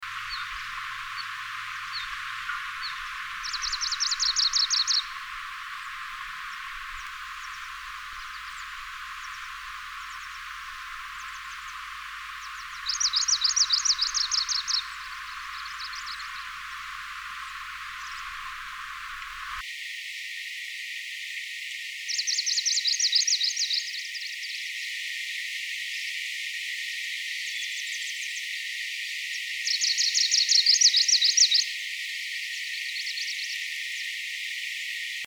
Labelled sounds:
Greenish Warbler (Phylloscopus trochiloides)
- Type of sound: song
- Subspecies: trochiloides
- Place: Baxi Forest, nr RuoErGai, Sichuan, China
- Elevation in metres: 3400
- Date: 2012-05-30 08:30
- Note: Bird singing not seen, but this species present in good numbers. This cut has been filtered to remove low frequency noise of the river